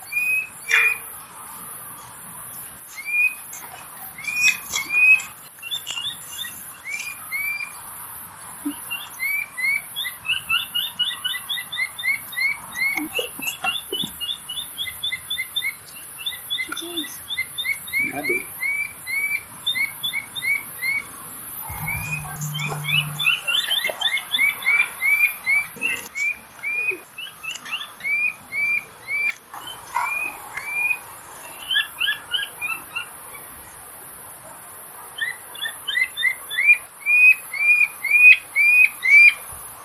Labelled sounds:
Narrow-billed Woodcreeper (Lepidocolaptes angustirostris)
- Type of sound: song
- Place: Setor Samambaia, mata seca, perto da UFG-Agronomia, Goiânia-Goiás, Brazil
- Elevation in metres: 750
- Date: 2019-09-06 14:59